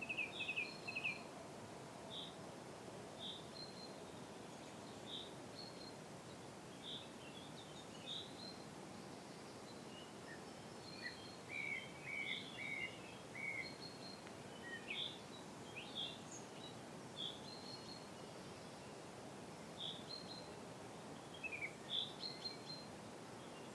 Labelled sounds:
Common Chaffinch (Fringilla coelebs)
- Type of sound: call